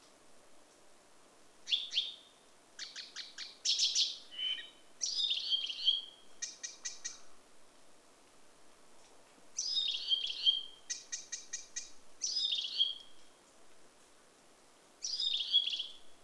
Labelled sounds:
Blyth's Reed Warbler (Acrocephalus dumetorum)